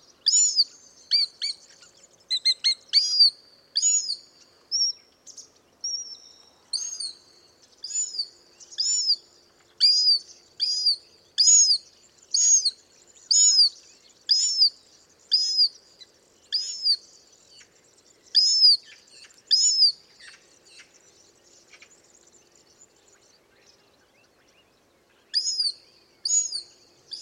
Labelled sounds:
Western Marsh Harrier (Circus aeruginosus)